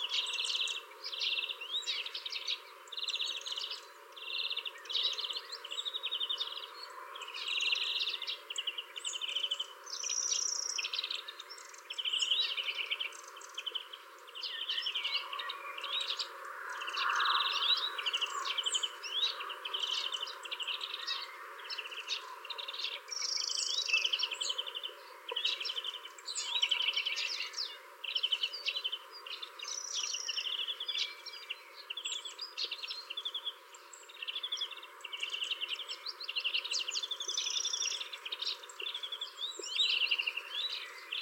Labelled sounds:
European Greenfinch (Chloris chloris)